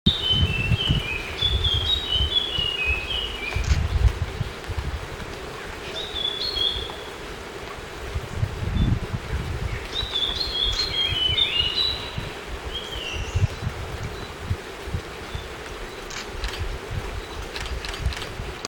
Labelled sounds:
Puff-throated Babbler (Pellorneum ruficeps)
- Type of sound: call
- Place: Khandas, Raigad, Maharashtra, India
- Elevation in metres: 150
- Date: 2013-07-01 10:30